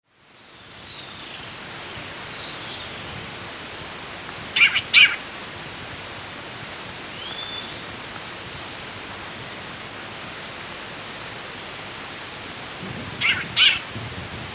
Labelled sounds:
White-edged Oriole (Icterus graceannae)
- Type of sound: song
- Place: El Oro: Carcabon, Arenillas Ecological Reserve, Ecuador
- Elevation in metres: 20
- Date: 2002-08-03